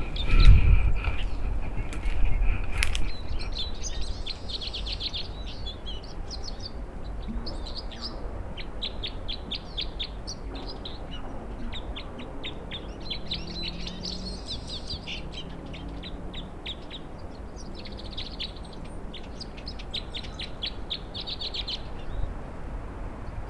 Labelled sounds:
Two-barred Crossbill (Loxia leucoptera)
- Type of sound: song